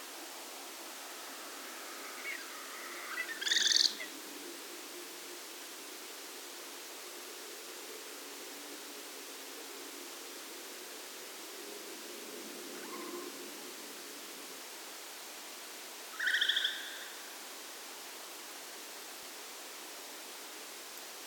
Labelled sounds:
Northern Hawk-Owl (Surnia ulula)